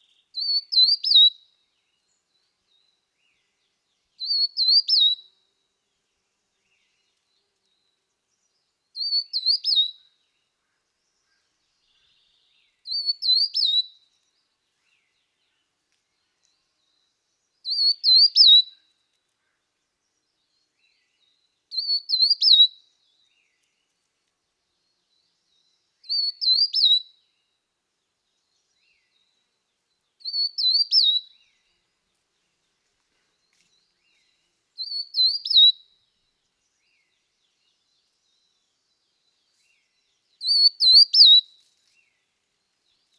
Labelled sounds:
Bar-throated Minla (Actinodura strigula)